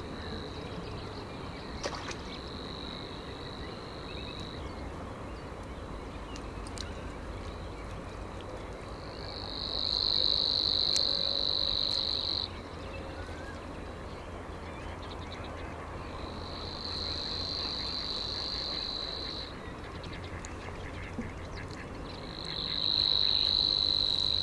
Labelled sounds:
Savi's Warbler (Locustella luscinioides)
- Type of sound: song